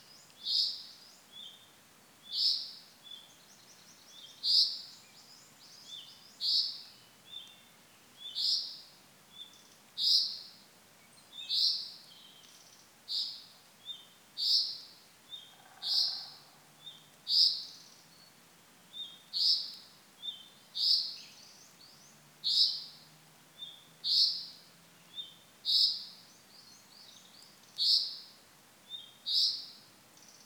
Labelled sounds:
Common Chaffinch (Fringilla coelebs)